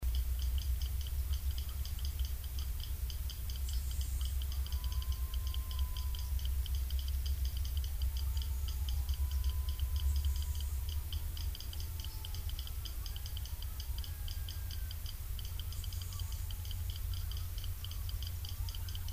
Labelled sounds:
Yellow Rail (Coturnicops noveboracensis)
- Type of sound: song
- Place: Invermay No. 305 (near Sheho), Division No. 9, Saskatchewan, Canada
- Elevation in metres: 550
- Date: 2013-06-10 00:00
- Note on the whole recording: Multiple birds "ticking". Uploaded by Ian Cruickshank